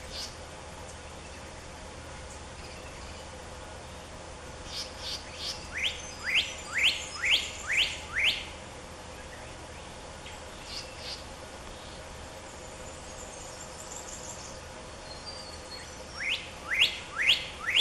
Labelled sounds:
Olive Whistler (Pachycephala olivacea)
- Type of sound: song